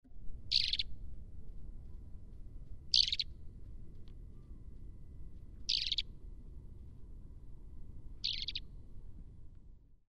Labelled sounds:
Mediterranean Short-toed Lark (Alaudala rufescens)
- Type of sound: flight call
- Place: Tindaya, Fuerteventura, Canarias, Spain
- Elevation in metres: 100
- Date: 2023-12-05 09:30